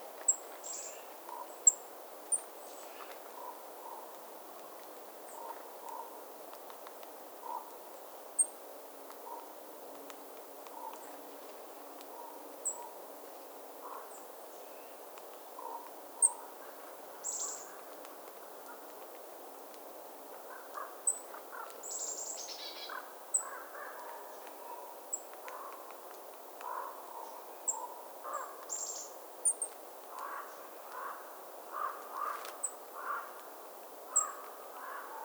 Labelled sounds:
Carolina Chickadee (Poecile carolinensis)
- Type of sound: call, Tapping while feeding
- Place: Stony Man Overlook, SNP, Page County, Virginia, United States
- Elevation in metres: 950
- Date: 2024-02-06 10:41